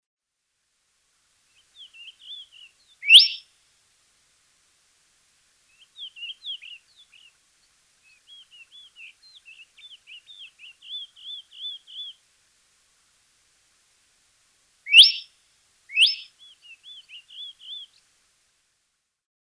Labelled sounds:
Andean Tinamou (Nothoprocta pentlandii)
- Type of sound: song
- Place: Villa General Belgrano, Valle de Calamuchita, Cordoba, Argentina
- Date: 2009-09-20
- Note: Turdus chiguanco